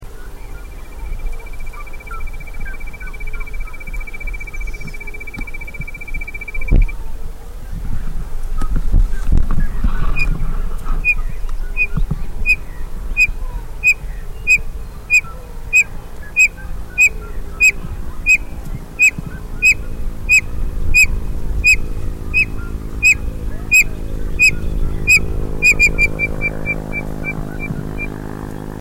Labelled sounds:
Spotted Nothura (Nothura maculosa)
- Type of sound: song
- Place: Entre cerrado baixo, cortado pela estrada de ferro em Leopoldo de Bulhões, GOiás, Brazil
- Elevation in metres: 1
- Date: 2009-07-05 10:15
- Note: Campo sujo de cerrado fragmentado, junto a ferrovia que corta ao lado de Leopoldo de Bulhoes e depósitos de lixo